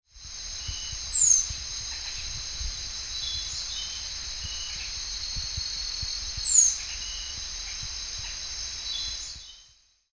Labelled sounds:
Orange-billed Nightingale-Thrush (Catharus aurantiirostris)
- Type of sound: call
- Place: Estación Biológica Las Cruces, San Vito de Coto Brus, Puntarenas, Costa Rica
- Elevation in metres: 1150
- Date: 2013-06-25 17:55